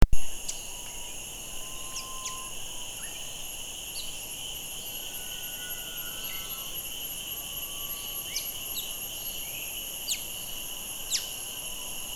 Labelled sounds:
Palau Fantail (Rhipidura lepida)
- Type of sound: call
- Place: Crocodile Road, Peleliu, Palau
- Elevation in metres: 10
- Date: 2012-11-24 06:00